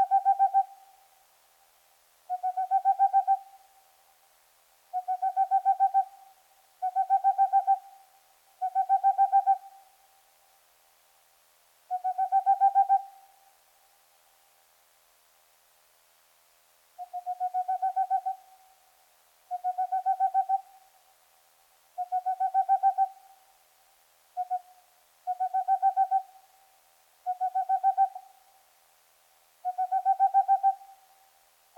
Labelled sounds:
Boreal Owl (Aegolius funereus)
- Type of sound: song